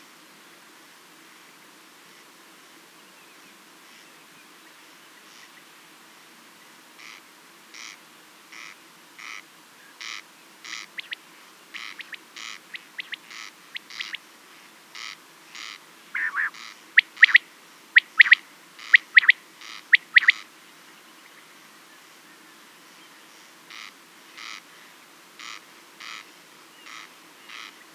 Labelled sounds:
Common Quail (Coturnix coturnix)
- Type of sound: song